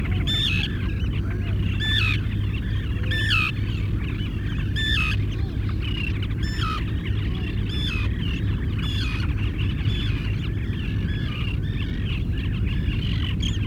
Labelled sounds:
Semipalmated Plover (Charadrius semipalmatus)
- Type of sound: call
- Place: Chatham, Barnstable County, Massachusetts, United States
- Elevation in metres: 0
- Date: 2001-08-16